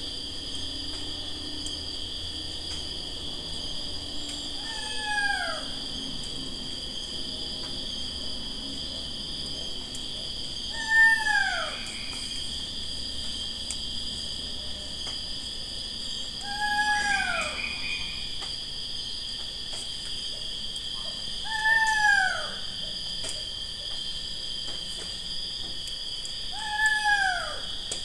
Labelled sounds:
Mottled Owl (Strix virgata)